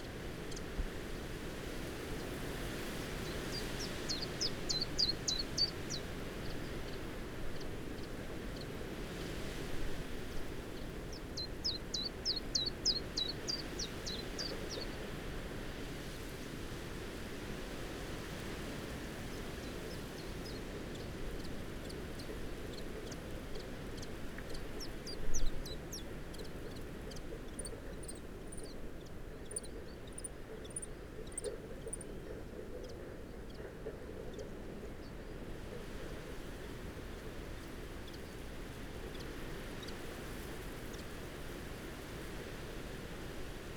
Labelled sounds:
Willow Warbler (Phylloscopus trochilus)